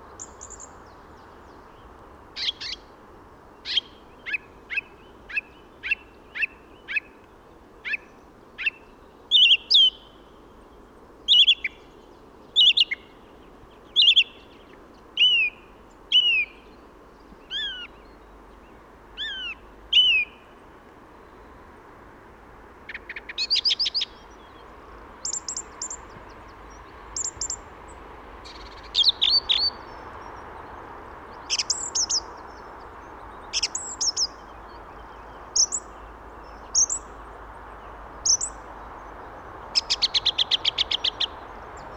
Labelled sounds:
Song Thrush (Turdus philomelos)
- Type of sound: song